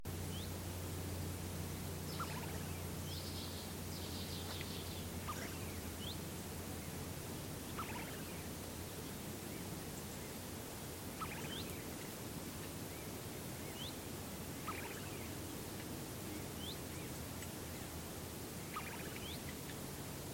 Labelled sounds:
Tufted Duck (Aythya fuligula)
- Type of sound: song
- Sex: female, male
- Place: Canet-en-Roussillon, Pyrénées-Orientales, Occitanie, France
- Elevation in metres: 0
- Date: 2021-04-04 10:00
- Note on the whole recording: 7 birds (4 males and 3 females). Displaying on a small golf pound